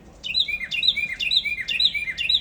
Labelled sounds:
Carolina Wren (Thryothorus ludovicianus)
- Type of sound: song
- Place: Hendrix Habitat - Fairview, Williamson County, Tennessee, United States
- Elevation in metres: 260
- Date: 2019-03-23 06:30